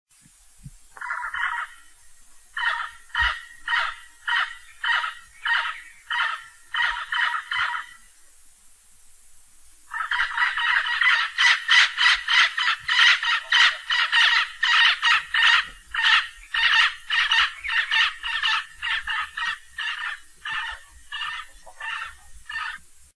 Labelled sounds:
Orange-winged Amazon (Amazona amazonica)
- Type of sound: call
- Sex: female, male
- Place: Guyana Trail, Bolívar, Venezuela
- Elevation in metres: 170
- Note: Calls of a group flying just above the forest canopy